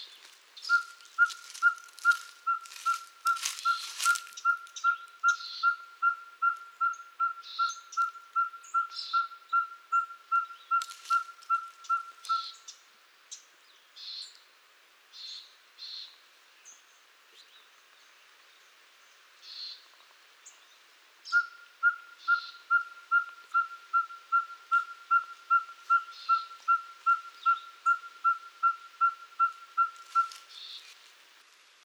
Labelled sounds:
Colima Pygmy Owl (Glaucidium palmarum)
- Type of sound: song